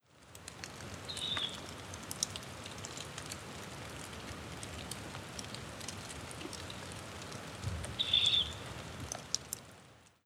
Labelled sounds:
Dunlin (Calidris alpina)
- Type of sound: nocturnal flight call
- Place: Kåddis, Umeå, Västerbottens län, Sweden
- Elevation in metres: 60
- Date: 2022-08-22 02:00